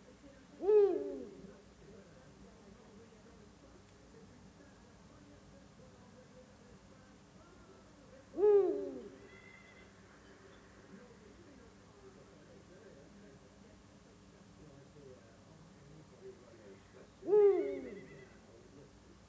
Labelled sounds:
Eurasian Eagle-Owl (Bubo bubo)
- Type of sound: song